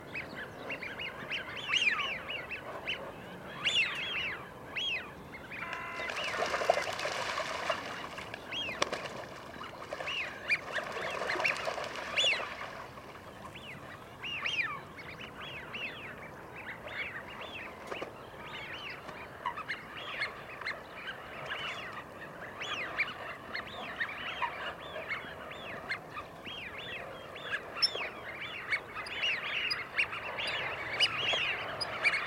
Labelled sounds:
Eurasian Wigeon (Mareca penelope)
- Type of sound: call
- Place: Chelmsford, Essex, England, United Kingdom
- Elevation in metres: 60
- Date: 2018-02-10 07:30